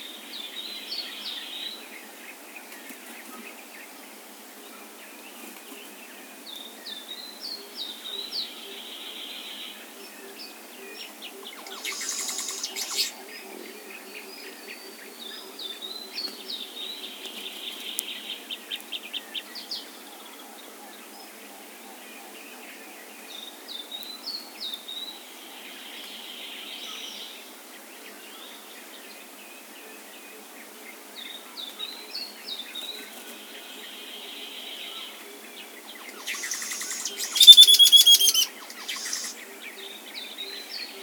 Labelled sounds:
Spectacled Weaver (Ploceus ocularis)
- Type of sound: call, song
- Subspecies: suahelicus
- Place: Castle Forest Lodge, Mount Kenya Forest, Kirinyaga County, Kenya
- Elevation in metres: 2100
- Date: 2024-02-08 07:02